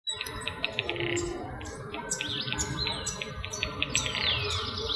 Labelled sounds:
Red-crested Cotinga (Ampelion rubrocristatus)
- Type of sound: call
- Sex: male
- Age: adult
- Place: Cajicá, Cajicá, Cundinamarca, Colombia
- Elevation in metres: 2600
- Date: 2020-02-07 09:00
- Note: se observan dos individuos en periodo reproductivo (buscando material para el nido)